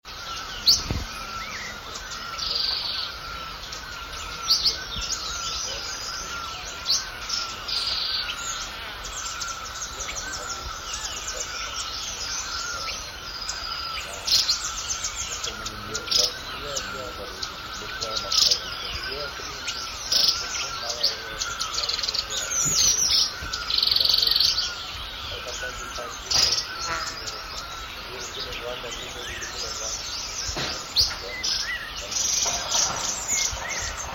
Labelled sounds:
Rufous-winged Fulvetta (Schoeniparus castaneceps)
- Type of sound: alarm call, call
- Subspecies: castaneceps
- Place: Lava, Darjeeling, West Bengal, India
- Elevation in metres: 700
- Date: 2003-04-15 10:30